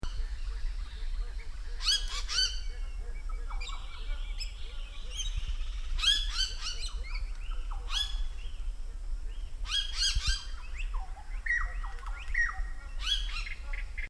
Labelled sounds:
Blue-faced Honeyeater (Entomyzon cyanotis)
- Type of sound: call
- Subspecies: griseigularis
- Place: Lakefield National Park, QLD, Australia
- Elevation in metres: 30